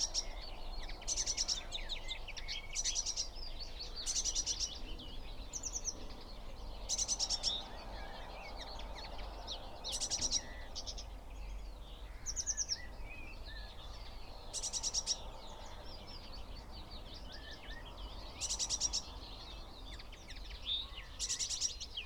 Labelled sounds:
Willow Warbler (Phylloscopus trochilus)
- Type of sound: song